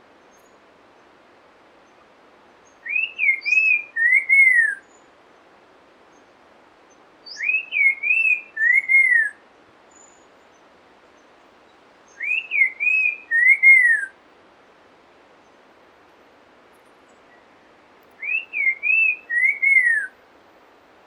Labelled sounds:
Red-faced Liocichla (Liocichla phoenicea)
- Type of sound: call, song
- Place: Talkharka, East Sikkim, Sikkim, India
- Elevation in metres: 1900
- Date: 2019-10-22 16:21